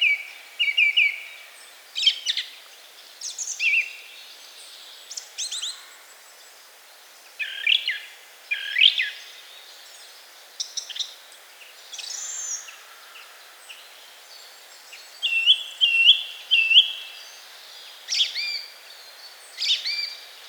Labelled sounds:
Song Thrush (Turdus philomelos)